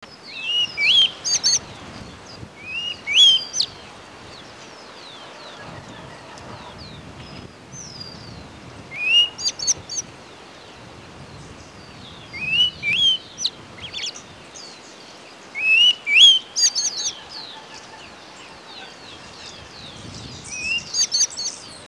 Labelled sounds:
Chiguanco Thrush (Turdus chiguanco)
- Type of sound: call
- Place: Huacarpay surrounding area - Cusco, Peru
- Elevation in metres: 3130
- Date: 2007-03-03 11:00